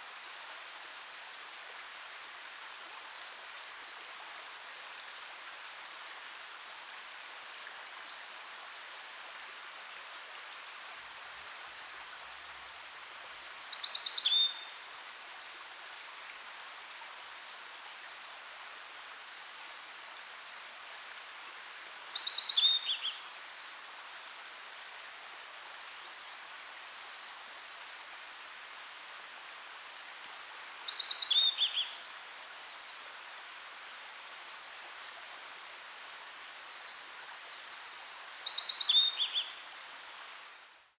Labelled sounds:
Tristram's Bunting (Emberiza tristrami)
- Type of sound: song